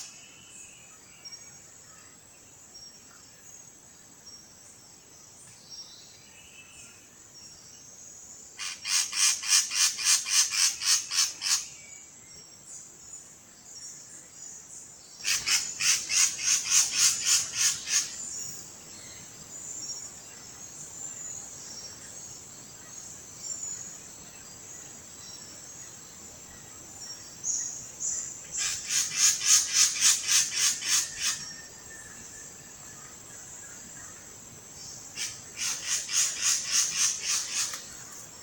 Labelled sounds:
Red-throated Ant Tanager (Habia fuscicauda)
- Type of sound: call